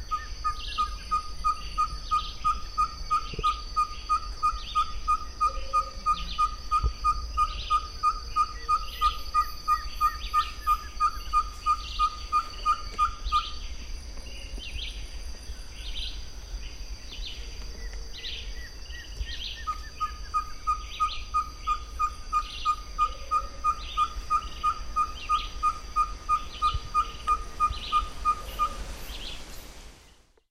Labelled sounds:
Ferruginous Pygmy Owl (Glaucidium brasilianum)
- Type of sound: song